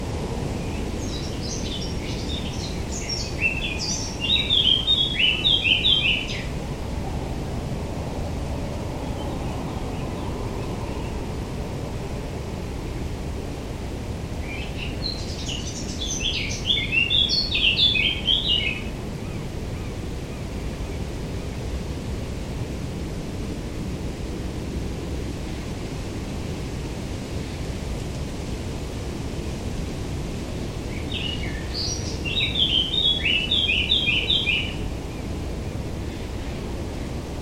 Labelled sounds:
Eurasian Blackcap (Sylvia atricapilla)
- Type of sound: song
- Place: Trecastagni, Provincia di Catania, Sicilia, Italy
- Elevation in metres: 850
- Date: 2019-07-20 13:03
- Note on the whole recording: Switches back and forth between regular song and Leiern song